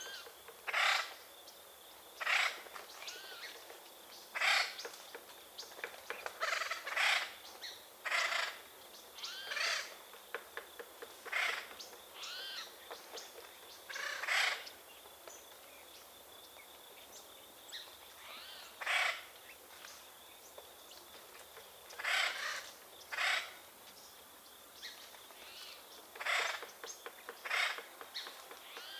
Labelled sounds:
Acorn Woodpecker (Melanerpes formicivorus)
- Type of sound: call